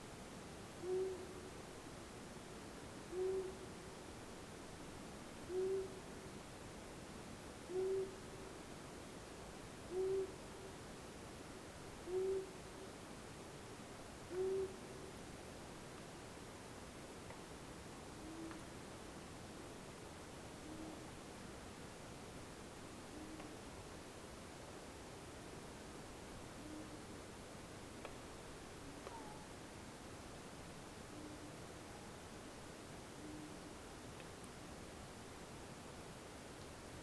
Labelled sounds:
Long-eared Owl (Asio otus)